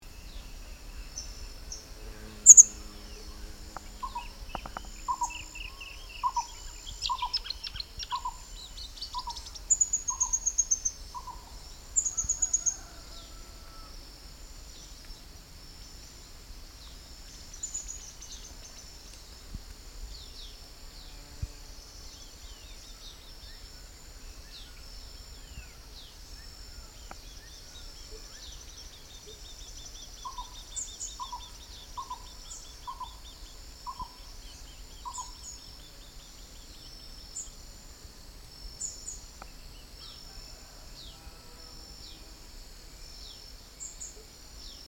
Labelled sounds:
Wetar Myzomela (Myzomela kuehni)
- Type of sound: song
- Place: Telecom Trail, Apui, Indonesia
- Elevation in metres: 1100
- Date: 2014-04-05 12:00